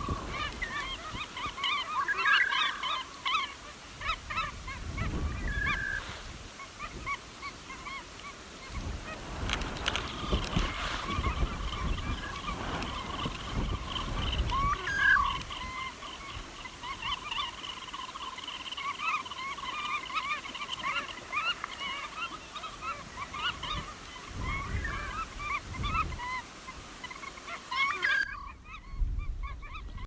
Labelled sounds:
Hooded Grebe (Podiceps gallardoi)